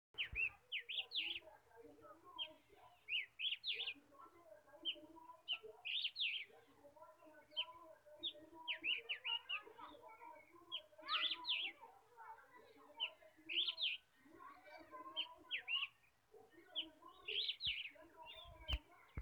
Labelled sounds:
White-browed Scrub Robin (Cercotrichas leucophrys)
- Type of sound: call, song
- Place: kwakilusu, oloitoktok, Kenya
- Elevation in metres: 1400
- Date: 2017-08-12 07:49
- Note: a bird calling on top of a bush